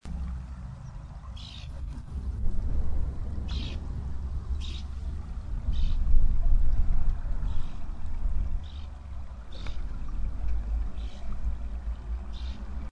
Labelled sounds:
Brown-throated Martin (Riparia paludicola)
- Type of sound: call
- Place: Essaouira, Marrakech-Safi, Morocco
- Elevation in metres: 20
- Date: 2016-04-16 15:00